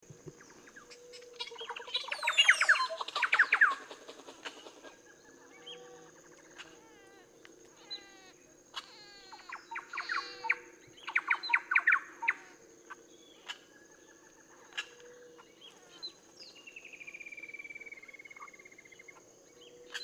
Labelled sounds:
Crested Oropendola (Psarocolius decumanus)
- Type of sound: call, song
- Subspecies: maculosus
- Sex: male, uncertain
- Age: adult
- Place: RN Chuchini, Beni Department, Bolivia
- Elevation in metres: 150
- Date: 2021-11-10 06:22
- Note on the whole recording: interval altered at 1:37; interval shortened at 2:52, 5:16